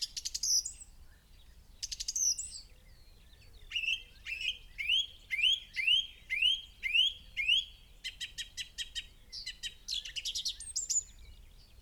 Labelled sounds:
Song Thrush (Turdus philomelos)
- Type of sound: song